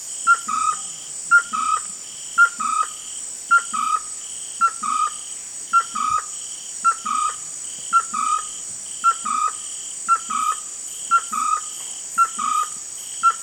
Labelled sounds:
Chestnut-headed Crake (Rufirallus castaneiceps)
- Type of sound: song